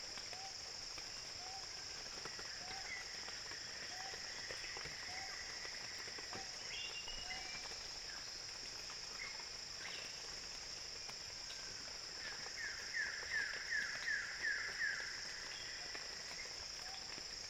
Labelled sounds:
Wilson's Bird-of-paradise (Diphyllodes respublica)
- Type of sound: song